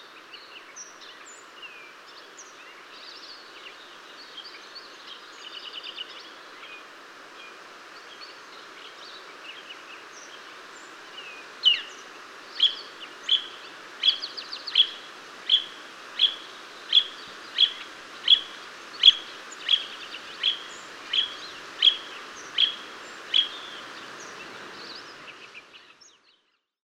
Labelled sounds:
Lesser Honeyguide (Indicator minor)
- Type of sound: song